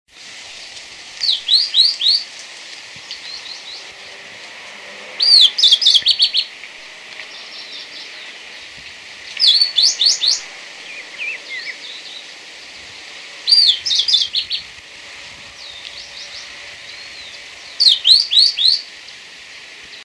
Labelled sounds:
Yellow-breasted Brushfinch (Atlapetes latinuchus)
- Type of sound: song
- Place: ECOAN Lodge, Abra Patricia, San Martín, Peru
- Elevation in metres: 2300
- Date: 2012-08-28